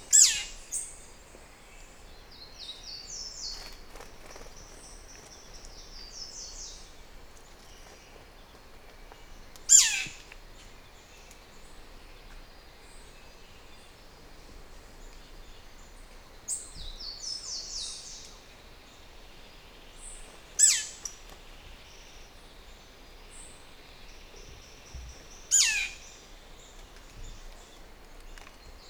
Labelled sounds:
Black-throated Grosbeak (Saltator fuliginosus)
- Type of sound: call